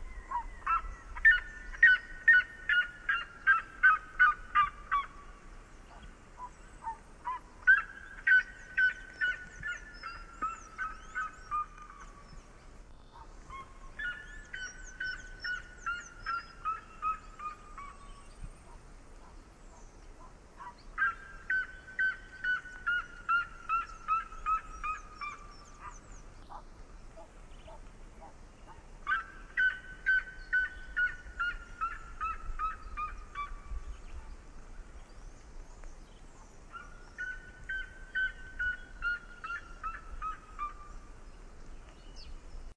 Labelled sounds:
Red-legged Seriema (Cariama cristata)
- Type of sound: call